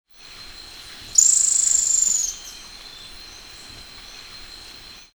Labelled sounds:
Spotted Barbtail (Premnoplex brunnescens)
- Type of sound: song
- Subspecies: brunnescens
- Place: Wildsumaco, 5km NW Guagua Sumaco, Napo, Ecuador
- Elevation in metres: 1450
- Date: 2011-02-17 7:10
- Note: Natural vocalization. Secondary forest